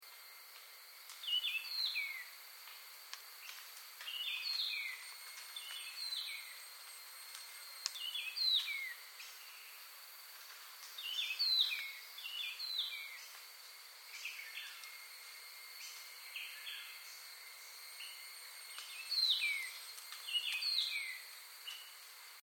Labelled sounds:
White-breasted Wood Wren (Henicorhina leucosticta)
- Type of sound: call, song
- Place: Palenque, Chiapas, Mexico
- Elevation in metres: 70
- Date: 2013-08-20 10:30
- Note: in the jungle close to the ruins